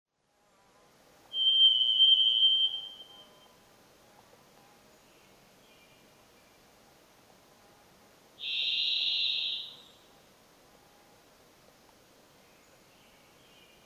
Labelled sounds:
Varied Thrush (Ixoreus naevius)
- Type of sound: song
- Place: Heart O'The Hills, WA, United States
- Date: 2012-07-18 19:00
- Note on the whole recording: Same bird as on XC107834